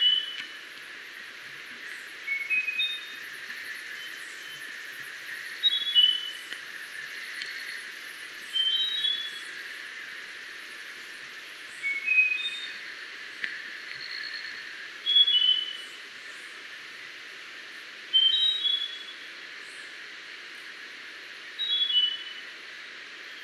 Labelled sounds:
Slaty-backed Nightingale-Thrush (Catharus fuscater)
- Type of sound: song